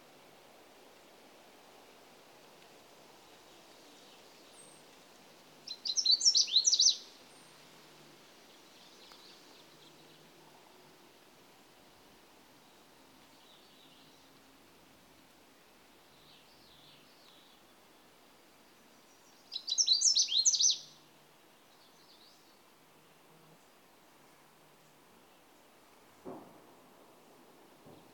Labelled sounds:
Canada Warbler (Cardellina canadensis)